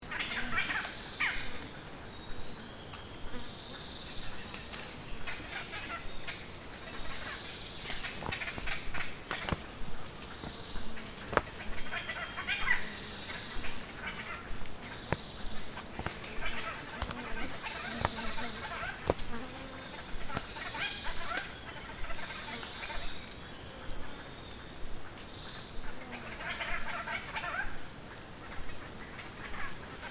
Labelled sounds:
Swamp Palm Bulbul (Thescelocichla leucopleura)
- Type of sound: song
- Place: Lobeke National Park, trail to Gran Savana, third point, Cameroon
- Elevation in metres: 440
- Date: 2019-03-14 11:30
- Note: Fourth cut of the flock on XC489869